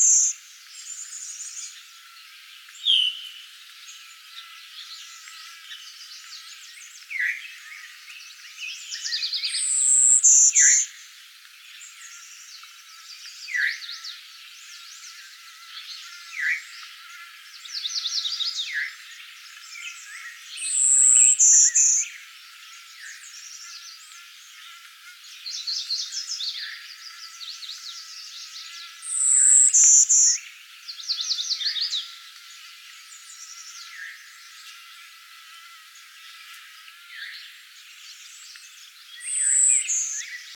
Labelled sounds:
Golden-winged Warbler (Vermivora chrysoptera)
- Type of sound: song